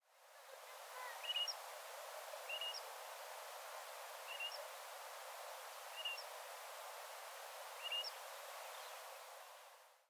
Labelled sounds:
Iberian Grey Shrike (Lanius meridionalis)
- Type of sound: flight call
- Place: Salinas da Ribeira do Almargem, Tavira, Faro, Portugal
- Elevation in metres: 0
- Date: 2021-01-03 11:37
- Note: Recorder: Zoom H1n Windscreen: Zoom WSU-1 Editing: Audacity (High-pass filter 500Hz/48dB, sound normalized to -3dB)